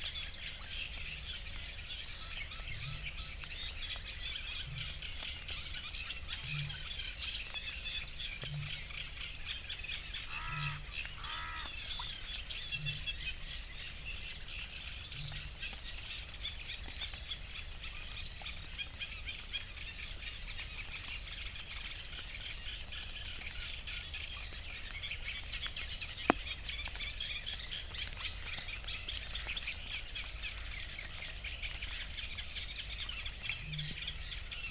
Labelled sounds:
Eurasian Bittern (Botaurus stellaris)
- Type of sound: song